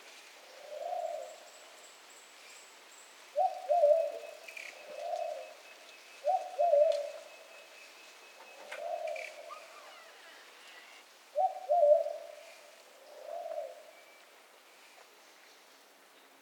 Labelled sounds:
Plumbeous Pigeon (Patagioenas plumbea)